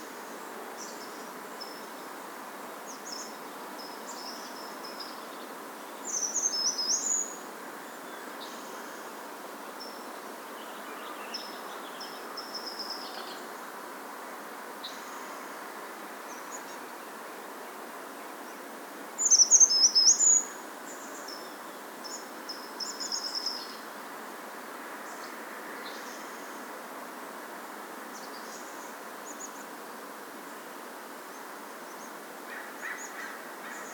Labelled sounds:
Brown Creeper (Certhia americana)
- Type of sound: song